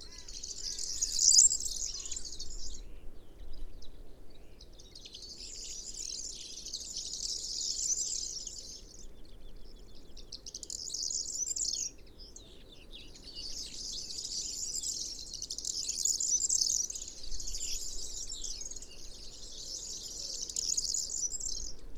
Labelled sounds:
Corn Bunting (Emberiza calandra)